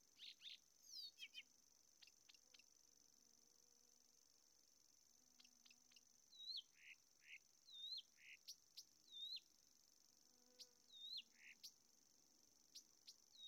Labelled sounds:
Blyth's Reed Warbler (Acrocephalus dumetorum)
- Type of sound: song